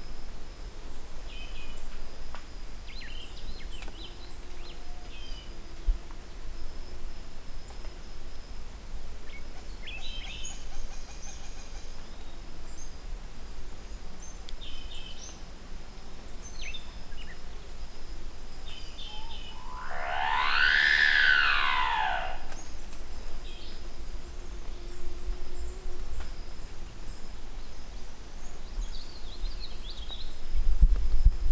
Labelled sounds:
Wattled Guan (Aburria aburri)
- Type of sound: song